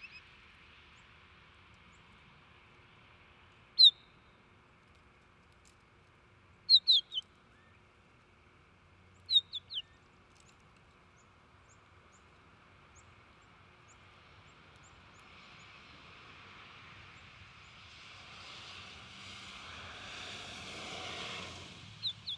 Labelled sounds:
Pine Grosbeak (Pinicola enucleator)
- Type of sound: call